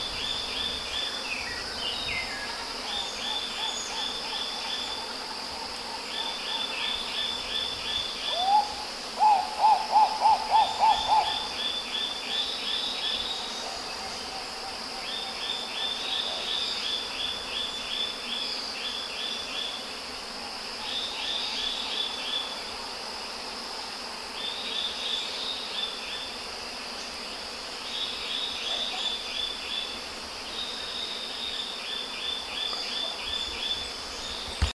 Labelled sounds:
Bannerman's Turaco (Tauraco bannermani)
- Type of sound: song